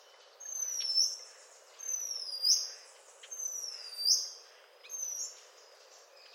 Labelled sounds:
Brazilian Laniisoma (Laniisoma elegans)
- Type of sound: song
- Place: Green Trail, Reserva Ecológica de Guapiaçu, RJ, Brazil
- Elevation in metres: 170
- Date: 2018-07-01 07:30